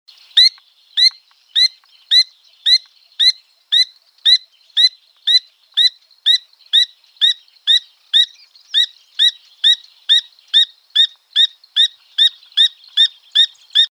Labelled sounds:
Madagascar Flufftail (Sarothrura insularis)
- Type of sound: song
- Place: Ranomafana National Park, Vohiparara, Madagascar
- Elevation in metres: 950
- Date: 2012-11-14